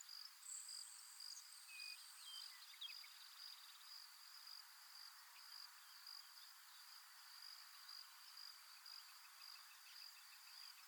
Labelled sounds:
Grasshopper Sparrow (Ammodramus savannarum)
- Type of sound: song